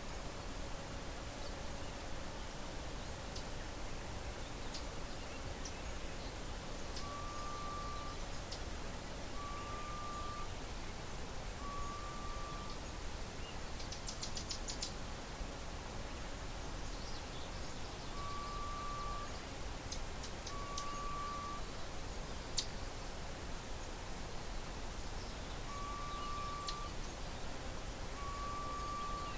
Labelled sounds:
Green-breasted Bushshrike (Malaconotus gladiator)
- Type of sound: song